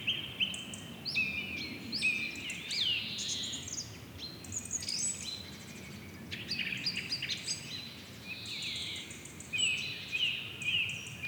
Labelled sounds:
Song Thrush (Turdus philomelos)
- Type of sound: song